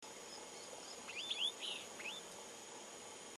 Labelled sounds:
Crested Black Tyrant (Knipolegus lophotes)
- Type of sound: flight song
- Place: Minas, Uruguay
- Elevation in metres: 00
- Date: 2006-12-13 19:40